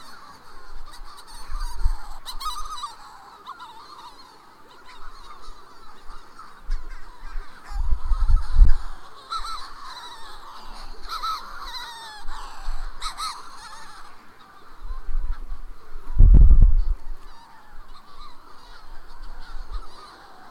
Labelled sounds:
Manx Shearwater (Puffinus puffinus)
- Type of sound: call, flight call, nocturnal flight call
- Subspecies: puffinus
- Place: Isle of Rum, Scotland, United Kingdom
- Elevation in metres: 650
- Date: 2020-07-24 00:25